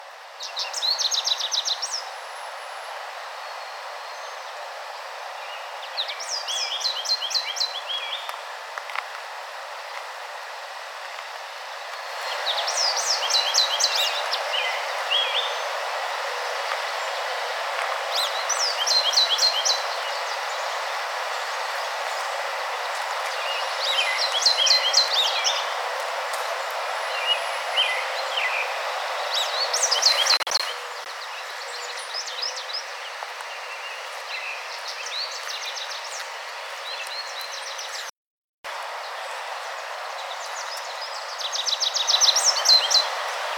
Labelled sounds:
American Goldfinch (Spinus tristis)
- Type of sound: song
- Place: Hawk Rise Sanctuary (near Linden), Union County, New Jersey, United States
- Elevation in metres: 0
- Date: 2020-04-30 07:00
- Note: Edge of Hardwood Forest